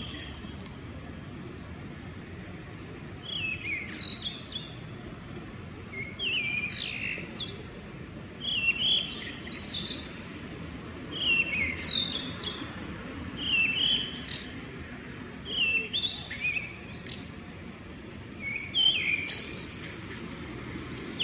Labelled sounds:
Great Thrush (Turdus fuscater)
- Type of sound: song